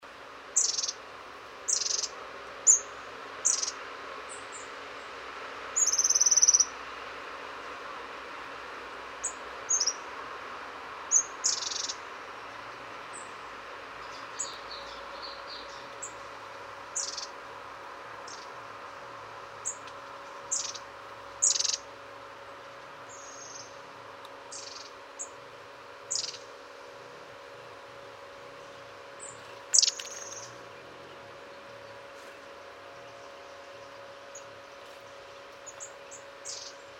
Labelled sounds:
Long-tailed Tit (Aegithalos caudatus)
- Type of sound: call
- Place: Esparreguera, Baix Llobregat, Catalunya, Spain
- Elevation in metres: 240
- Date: 2019-10-10 18:00
- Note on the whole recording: several calls